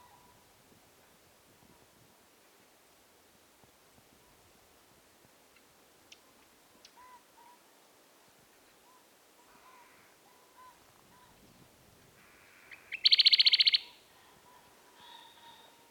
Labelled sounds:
Radde's Warbler (Phylloscopus schwarzi)
- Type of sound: song